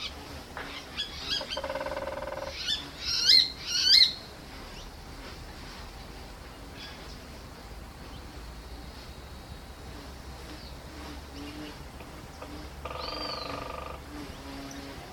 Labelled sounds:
Yellow-fronted Woodpecker (Melanerpes flavifrons)